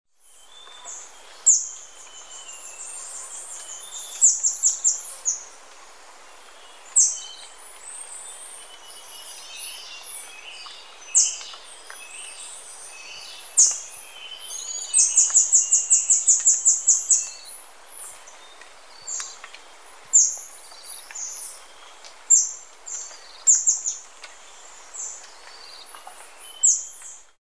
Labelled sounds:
Rusty-winged Barbtail (Premnornis guttuliger)
- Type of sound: call, song
- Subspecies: guttuliger
- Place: Pichincha: Mindo area, Ecuador
- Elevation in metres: 1700